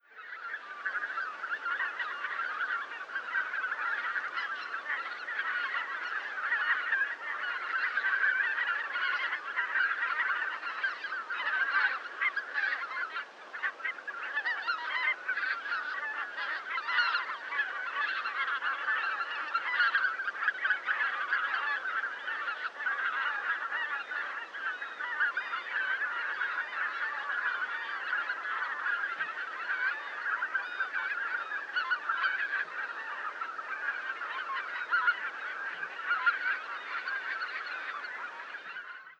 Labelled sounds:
Greater White-fronted Goose (Anser albifrons)
- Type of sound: call
- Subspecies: albifrons
- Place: Kukevere, Järva Parish, Järva maakond, Estonia
- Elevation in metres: 90
- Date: 2021-04-11 17:00
- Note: A large flock feeding on the field. Includes some Bean Geese and Barnacles. HPF LPF